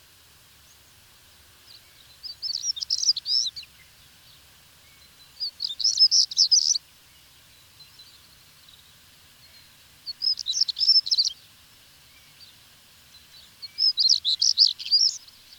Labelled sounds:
European Stonechat (Saxicola rubicola)
- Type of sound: song